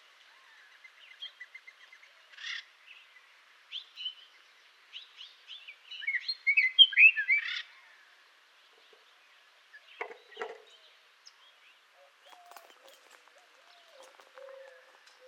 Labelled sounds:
Scott's Oriole (Icterus parisorum)
- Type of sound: song